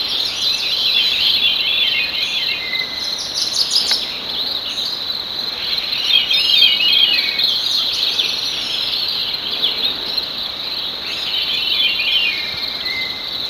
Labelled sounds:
Veery (Catharus fuscescens)
- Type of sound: song
- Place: Pahranagat National Wildlife Refuge, Lincoln County, Nevada, United States
- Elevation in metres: 1000
- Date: 2009-05-31 08:00